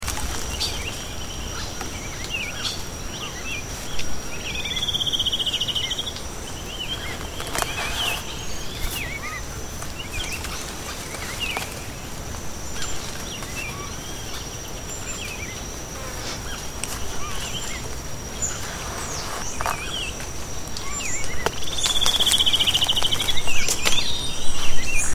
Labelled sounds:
Cinereous Becard (Pachyramphus rufus)
- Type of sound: song
- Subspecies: rufus
- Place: Paragominas, PA, Brazil, Bacia 152
- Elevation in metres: 152
- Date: 2010-10-31 07:21